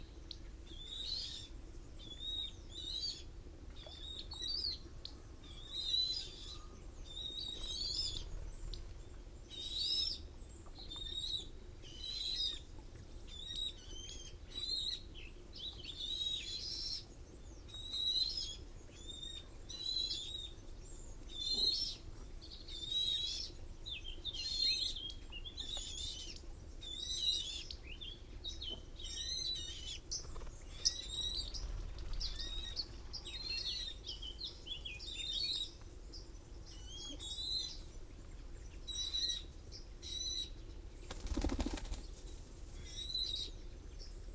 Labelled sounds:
Water Rail (Rallus aquaticus)
- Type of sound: call
- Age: juvenile
- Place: near La Puebla de Castro, Huesca, Aragón, Spain
- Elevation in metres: 550
- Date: 2020-07-12 08:00